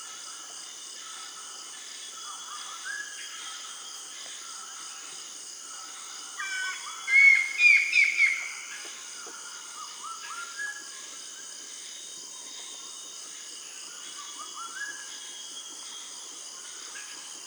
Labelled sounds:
Hook-billed Kingfisher (Melidora macrorrhina)
- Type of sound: call